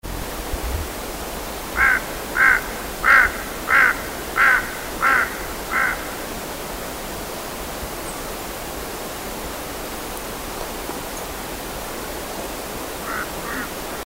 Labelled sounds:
Large-billed Crow (Corvus macrorhynchos)
- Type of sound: call
- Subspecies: intermedius
- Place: Rhododendron forest, Vinyak, Uttarakhand, India
- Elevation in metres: 2200
- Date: 2011-03-02
- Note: Himalayan Crow